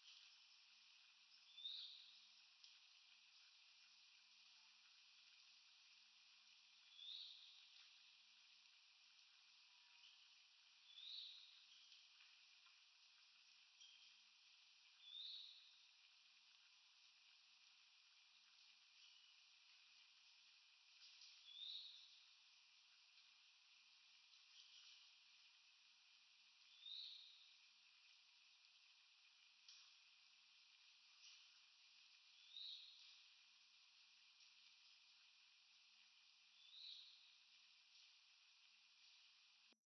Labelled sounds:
Western Wood Pewee (Contopus sordidulus)
- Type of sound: call